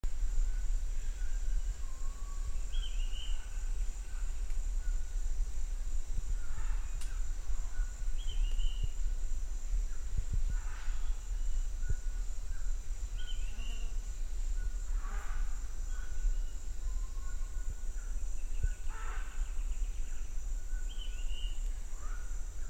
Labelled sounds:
Tiny Tyrant-Manakin (Tyranneutes virescens)
- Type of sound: song
- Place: Presidente Figueiredo, Amazonas, Brazil
- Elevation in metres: 40
- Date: 2010-09-30 08:30